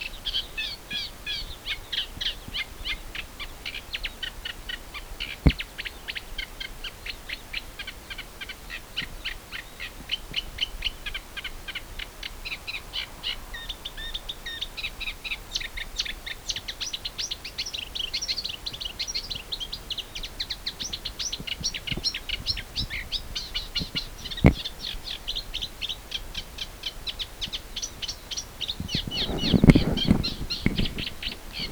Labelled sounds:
Eurasian Reed Warbler (Acrocephalus scirpaceus)
- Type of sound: song